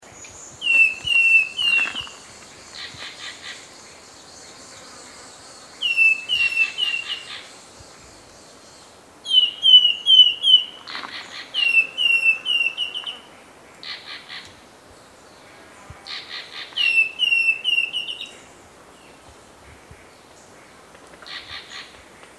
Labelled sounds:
Recurve-billed Bushbird (Clytoctantes alixii)
- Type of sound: song
- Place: RNA Hormiguero de Torcoroma, Ocaña, Norte de Santander, Colombia
- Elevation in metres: 1600
- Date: 2014-03-19 10:00
- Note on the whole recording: male and female songs